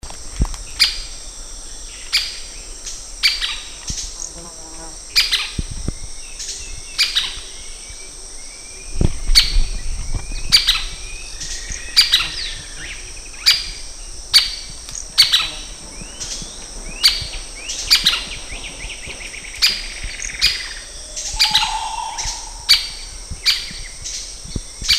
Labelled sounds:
Olive-backed Foliage-gleaner (Automolus infuscatus)
- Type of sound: call
- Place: Manicoré, Amazonas, Brazil
- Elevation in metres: 60
- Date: 2012-10-30 07:00